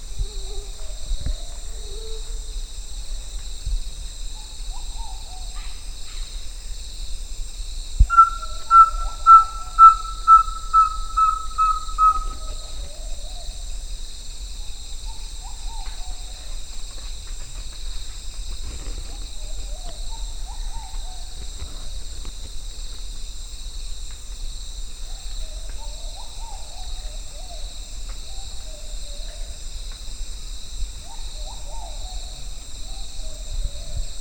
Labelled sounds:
Rusty-belted Tapaculo (Liosceles thoracicus)
- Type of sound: song